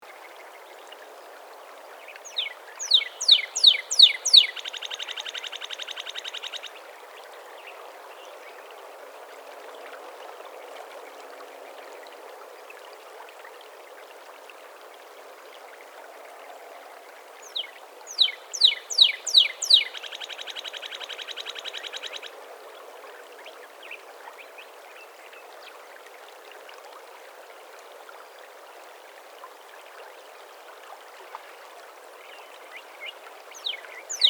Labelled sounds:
Northern Cardinal (Cardinalis cardinalis)
- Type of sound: song
- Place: Catalina State Park, Pima Co., Arizona, United States
- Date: 2008-02-23 06:55